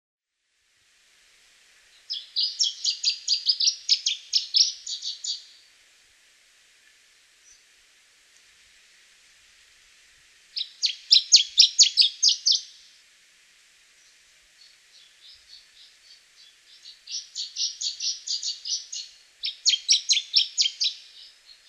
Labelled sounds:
Canary Islands Chiffchaff (Phylloscopus canariensis)
- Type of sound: song
- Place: Isla de la Palma (near El Paso), Santa Cruz de Tenerife, Canarias, Spain
- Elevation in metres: 1400
- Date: 2012-12-14 10:00